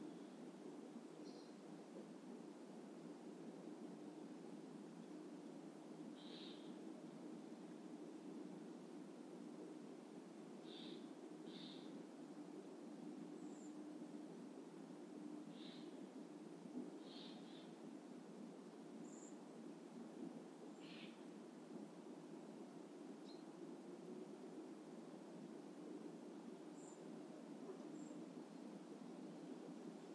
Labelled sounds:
Eurasian Jay (Garrulus glandarius)
- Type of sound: alarm call
- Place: Bobingen / Schwettinger -in Bayern, Germany
- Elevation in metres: 516
- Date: 2018-11-20